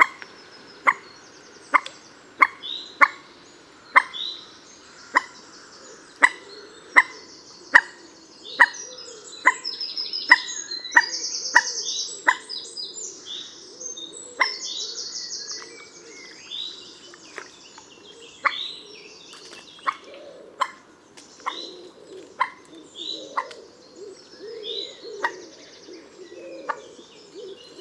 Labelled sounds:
Common Moorhen (Gallinula chloropus)
- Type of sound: call